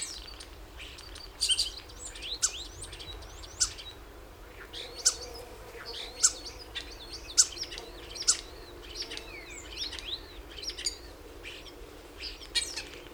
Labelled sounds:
Common Starling (Sturnus vulgaris)
- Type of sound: song